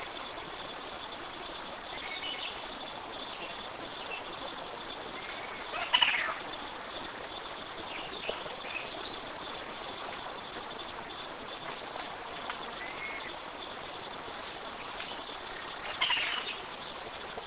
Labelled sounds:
Squirrel Cuckoo (Piaya cayana)
- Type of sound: song